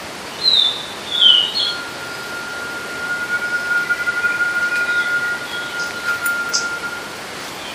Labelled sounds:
Brazilian Tinamou (Crypturellus strigulosus)
- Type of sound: song
- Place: Araguaína, State of Tocantins Campus UFT, Brazil
- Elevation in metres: 260
- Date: 2019-07-18 6:31